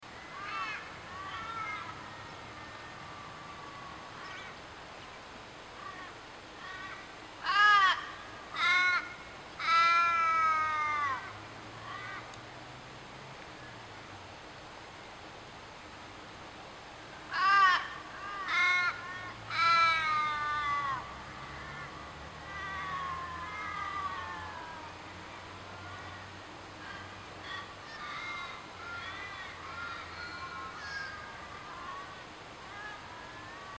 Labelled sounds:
Australian Raven (Corvus coronoides)
- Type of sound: call
- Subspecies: coronoides
- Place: Kambah, Australian Capital Territory, Australia
- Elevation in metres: 600
- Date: 2016-06-29 09:30
- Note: A bird calling from a park and others appearing to respond